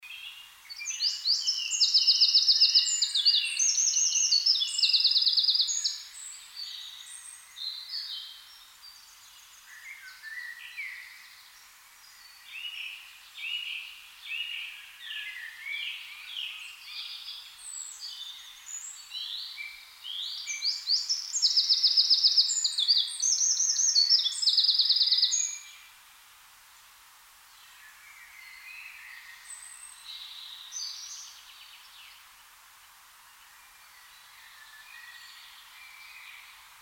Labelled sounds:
Eurasian Wren (Troglodytes troglodytes)
- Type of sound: song
- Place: NSG Seeholz (near Dießen am Ammersee), Oberbayern, Bayern, Germany
- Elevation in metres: 550
- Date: 2017-06-08 13:00